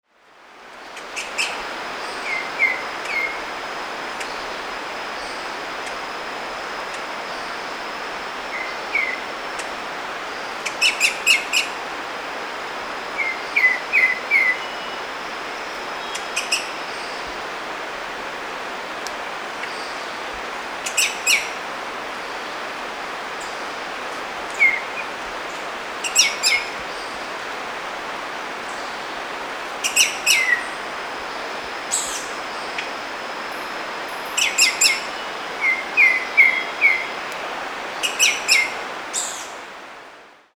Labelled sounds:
Red-crowned Ant Tanager (Habia rubica)
- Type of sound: call
- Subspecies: rubicoides
- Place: Cusuco National Park, Honduras
- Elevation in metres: 1300
- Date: 2012-07-13 17:00